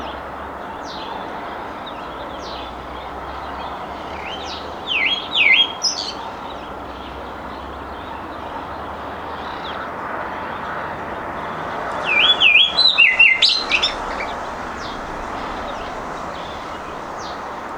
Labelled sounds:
Karoo Thrush (Turdus smithi)
- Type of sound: song